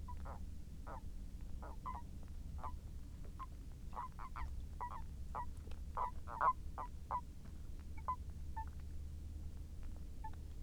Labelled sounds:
Common Toad (Bufo bufo)
- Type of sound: advertisement call